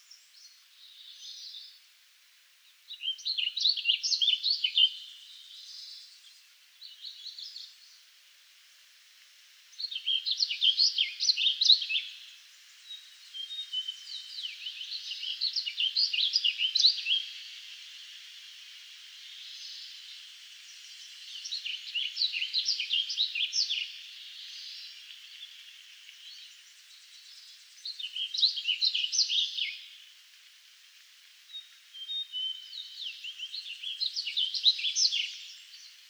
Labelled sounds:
Warbling Vireo (Vireo gilvus)
- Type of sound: song